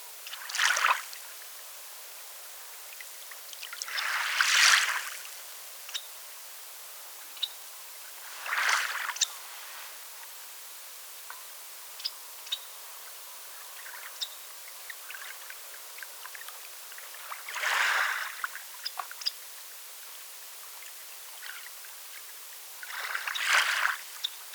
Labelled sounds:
Purple Sandpiper (Calidris maritima)
- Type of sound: call